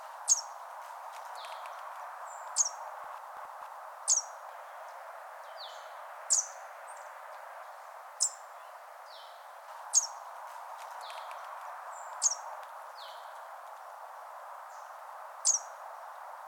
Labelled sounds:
Pink-headed Warbler (Cardellina versicolor)
- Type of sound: call
- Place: km 2, Ocosingo Highway, Chiapas, Mexico
- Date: 2006-01-09 13:00
- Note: Several cuts edited together; all notes from the same individual